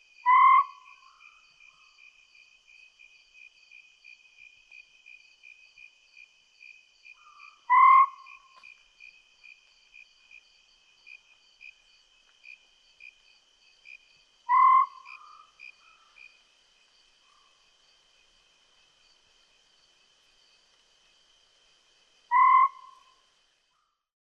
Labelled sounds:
Arabian Scops Owl (Otus pamelae)